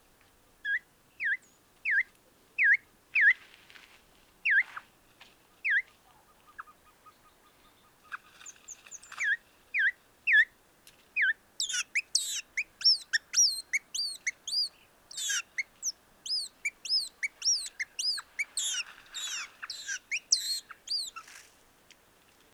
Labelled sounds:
Black-chested Mountain Tanager (Cnemathraupis eximia)
- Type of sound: song